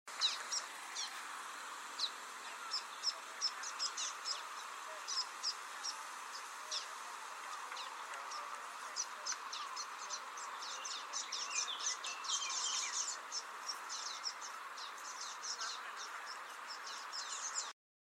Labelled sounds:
Common Waxbill (Estrilda astrild)
- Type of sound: call
- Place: Estuário do Âncora, Caminha, Viana do Castelo, Portugal
- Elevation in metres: 0
- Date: 2022-07-24 19:03